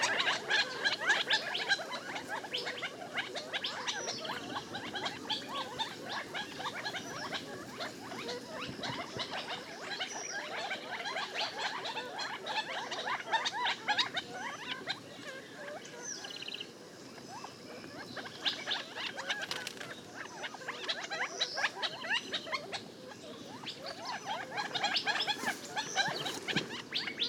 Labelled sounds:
Gambel's Quail (Callipepla gambelii)